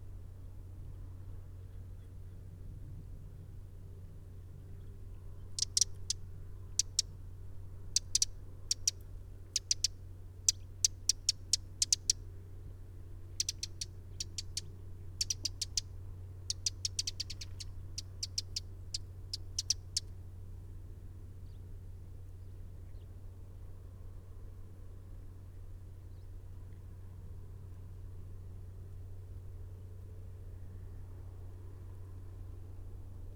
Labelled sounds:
Eurasian Wren (Troglodytes troglodytes)
- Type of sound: call